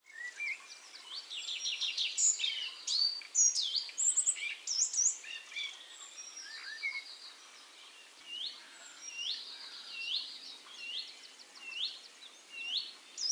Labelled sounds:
Common Redstart (Phoenicurus phoenicurus)
- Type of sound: song
- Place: Underhill Farm, Peak National Park, Staffordshire, England, United Kingdom
- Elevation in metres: 340
- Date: 2019-04-22 11:30